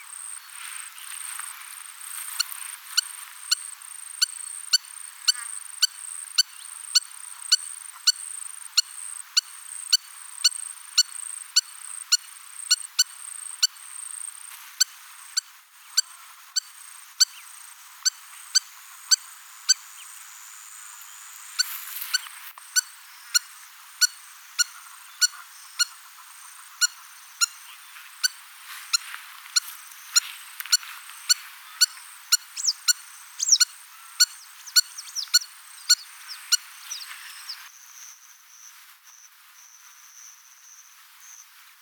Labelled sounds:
Spur-winged Lapwing (Vanellus spinosus)
- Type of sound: call